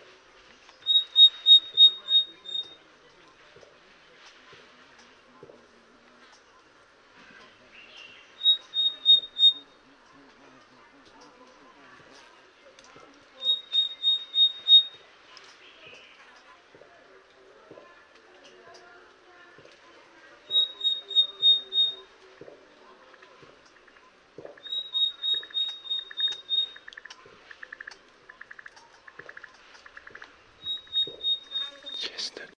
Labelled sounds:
Red-cheeked Wattle-eye (Platysteira blissetti)
- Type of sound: song